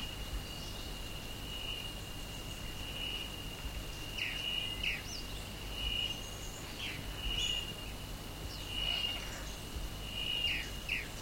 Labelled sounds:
Three-striped Flycatcher (Conopias trivirgatus)
- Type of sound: call